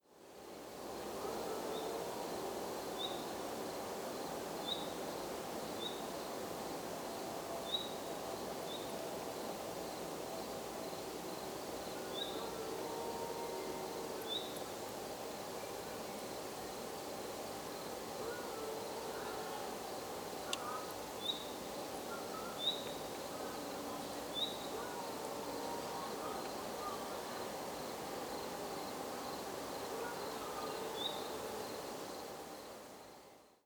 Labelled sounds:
Common Nightingale (Luscinia megarhynchos)
- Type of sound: nocturnal flight call
- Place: Tarnos, Landes, Nouvelle-Aquitaine, France
- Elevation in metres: 40
- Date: 2020-04-23 22:26
- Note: Like here : XC481874 Filters used : high pass filter : 1000 kHz - 12 dB, amplify : 15dB, fade in, fade out